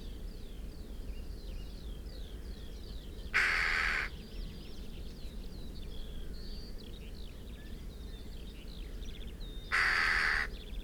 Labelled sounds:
Western Jackdaw (Coloeus monedula)
- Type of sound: call